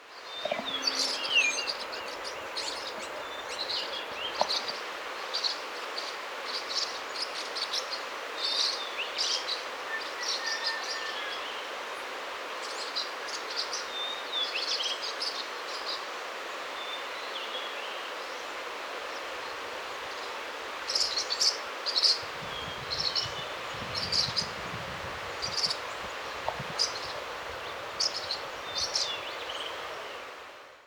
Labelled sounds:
Spectacled Parrotlet (Forpus conspicillatus)
- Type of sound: call
- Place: Vereda la Victoria hacia Bello Horizonte, Tamara, Casanare, Colombia
- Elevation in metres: 550
- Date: 2015-03-25 09:10
- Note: ID accurancy: 100%. Habitat: Mata de monte. Distance to mic: 40 m. Tascam DR-100MKII, Sennheiser ME66. Reference: 150325_2193